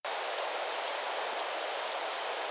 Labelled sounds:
Coal Tit (Periparus ater)
- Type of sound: song
- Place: Baikal Ringing Station, Tankhoy, Irkutsk, Russian Federation
- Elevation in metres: 440
- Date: 2018-05-15 08:28